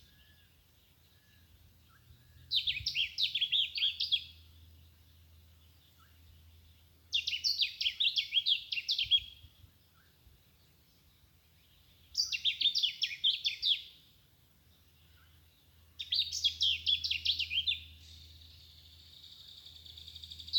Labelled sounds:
Lemon-bellied Flyrobin (Microeca flavigaster)
- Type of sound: dawn song